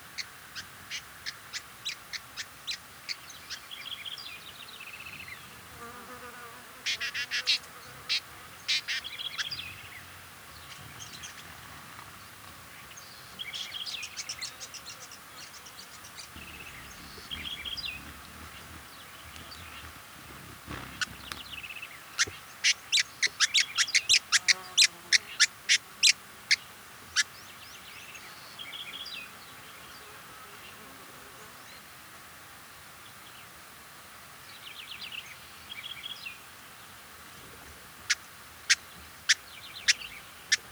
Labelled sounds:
Hooded Visorbearer (Augastes lumachella)